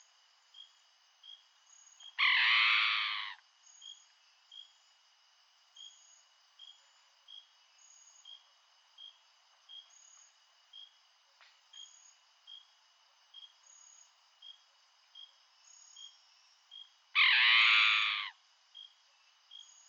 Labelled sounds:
Palawan Frogmouth (Batrachostomus chaseni)
- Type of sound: call
- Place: Zigzag Road, Palawan, MIMAROPA, Philippines
- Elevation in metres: 30
- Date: 2016-05-13 21:30